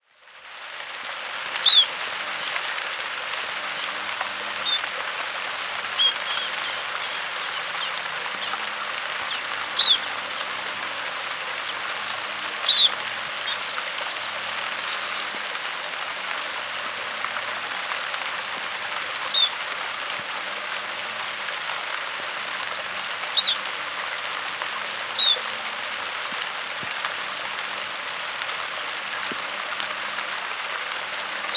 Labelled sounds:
Scaly-breasted Munia (Lonchura punctulata)
- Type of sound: song
- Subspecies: topela
- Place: Wat Yai Paddyfields, Wiang Kaen District, Chiang Rai, Thailand
- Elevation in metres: 360
- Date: 2023-08-16 17:43